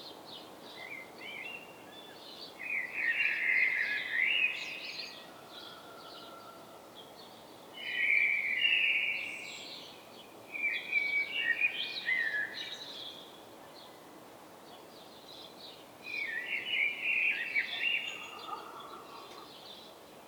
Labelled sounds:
Common Blackbird (Turdus merula)
- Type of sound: song